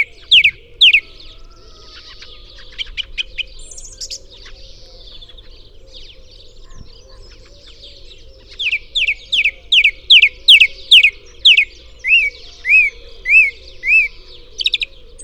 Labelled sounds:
Song Thrush (Turdus philomelos)
- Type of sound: song